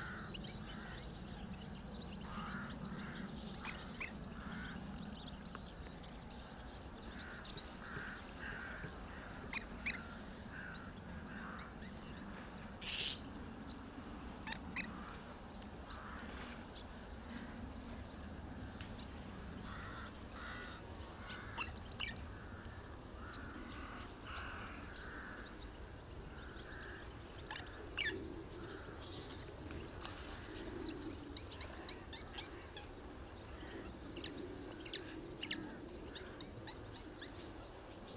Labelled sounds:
European Green Woodpecker (Picus viridis)
- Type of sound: flight call